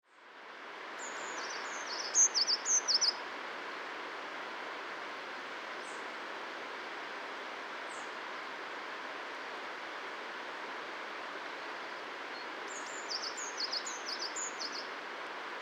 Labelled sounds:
Great Tit (Parus major)
- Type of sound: song
- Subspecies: blanfordi
- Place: Roodbarak, Iran
- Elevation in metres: 1400
- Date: 2017-04-15 16:59